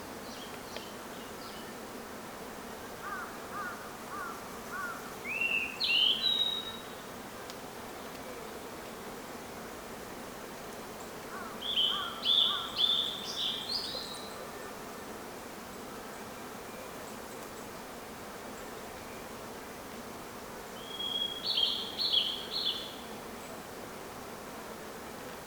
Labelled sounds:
Yellow-rumped Flycatcher (Ficedula zanthopygia)
- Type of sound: song